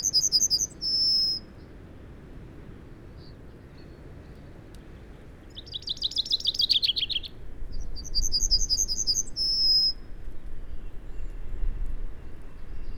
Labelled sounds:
Yellowhammer (Emberiza citrinella)
- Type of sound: song